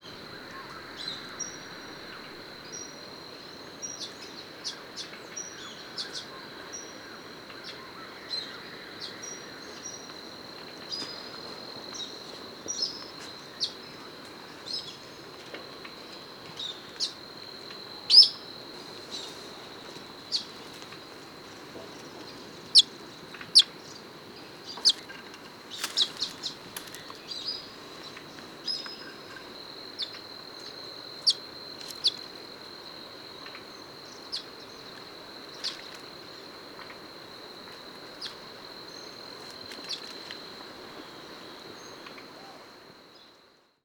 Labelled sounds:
Sooty Babbler (Stachyris herberti)
- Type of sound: call
- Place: Phong Nha-Ke Bang National Park, Bo Trach District, Quang Binh province, Vietnam
- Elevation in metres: 260
- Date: 2013-01-13 16:37
- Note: Contact call